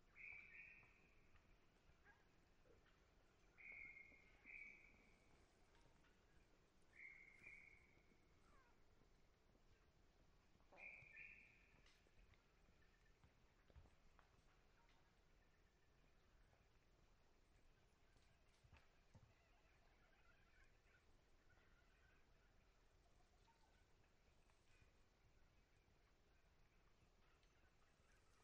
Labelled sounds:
Brown Tinamou (Crypturellus obsoletus)
- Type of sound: song